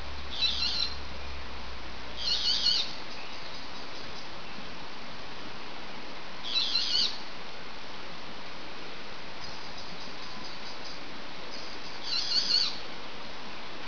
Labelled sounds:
Boat-billed Flycatcher (Megarynchus pitangua)
- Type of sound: song
- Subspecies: pitangua
- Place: Rio Bonito de Baixo - Nova Friburgo - RJ, Brazil
- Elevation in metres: 850
- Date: 2013-12-01 11:00